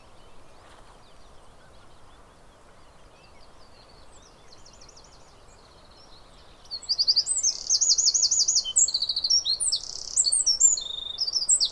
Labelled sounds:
Eurasian Wren (Troglodytes troglodytes)
- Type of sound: song